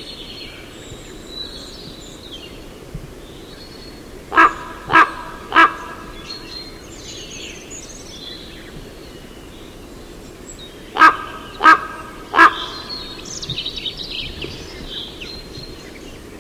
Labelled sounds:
Northern Raven (Corvus corax)
- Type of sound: call